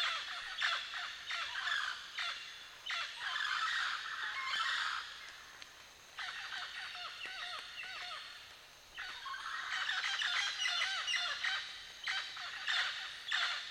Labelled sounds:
Southern Mealy Amazon (Amazona farinosa)